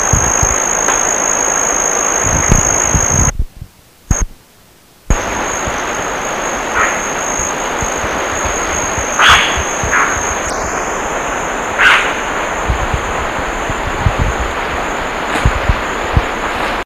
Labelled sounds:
Band-tailed Oropendola (Cacicus latirostris)
- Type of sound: call